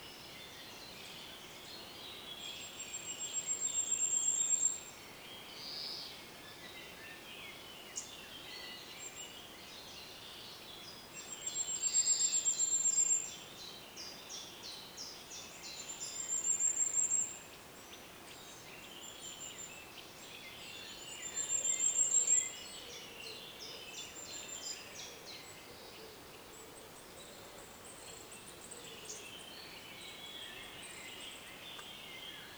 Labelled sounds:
Common Firecrest (Regulus ignicapilla)
- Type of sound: song